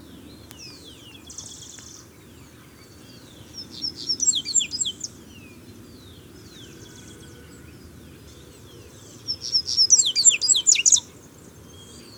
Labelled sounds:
Yellow-bellied Seedeater (Sporophila nigricollis)
- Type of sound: song